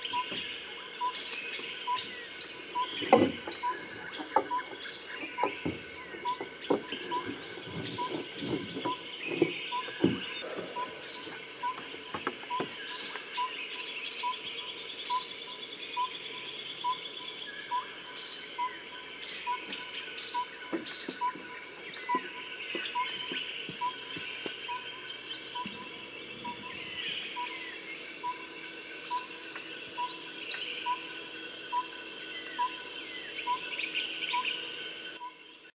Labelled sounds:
Red-rumped Tinkerbird (Pogoniulus atroflavus)
- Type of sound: song